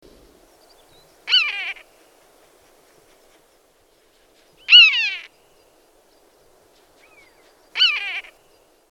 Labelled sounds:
Common Buzzard (Buteo buteo)
- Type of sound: song
- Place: Liminkakylä, Pyhäjoki, Northern Ostrobothnia, Finland
- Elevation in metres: 70
- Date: 2003-04-23 06:30